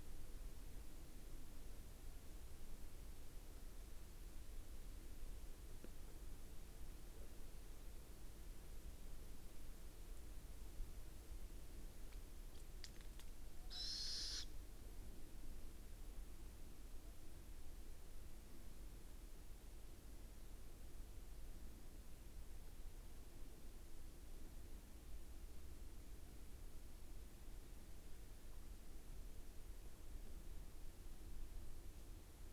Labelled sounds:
Little Owl (Athene noctua)
- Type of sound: call